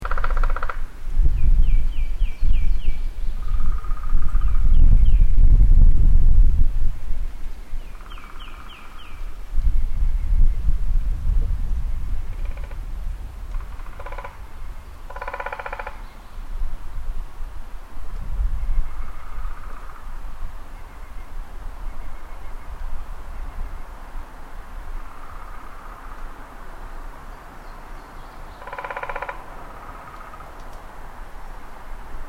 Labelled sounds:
Downy Woodpecker (Dryobates pubescens)
- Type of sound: drumming
- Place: STORRS MANSFIELD, Tolland, Connecticut, United States
- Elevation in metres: 190
- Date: 2014-04-20 16:30
- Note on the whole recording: Natural sound, a pair is nearby with male responding to a more-distant male's drumming